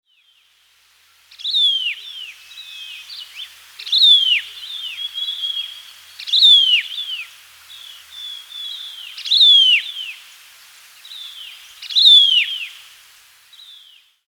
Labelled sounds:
Bhutan Laughingthrush (Trochalopteron imbricatum)
- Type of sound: call
- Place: Khaling, Bhutan
- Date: 1997-04-23